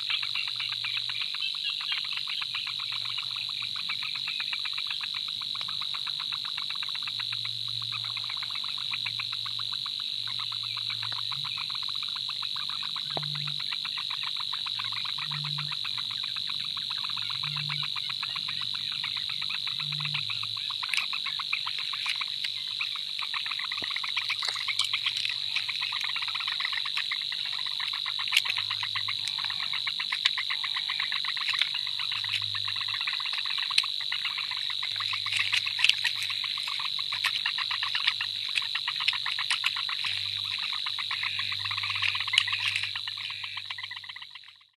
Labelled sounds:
Eurasian Bittern (Botaurus stellaris)
- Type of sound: begging call